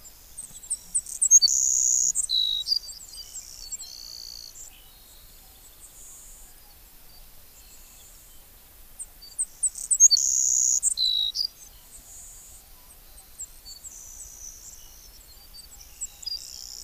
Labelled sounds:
Savannah Sparrow (Passerculus sandwichensis)
- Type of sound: song